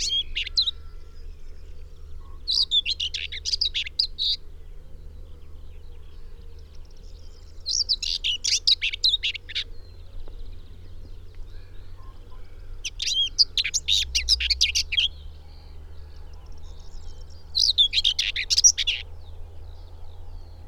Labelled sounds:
Common Whitethroat (Curruca communis)
- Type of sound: song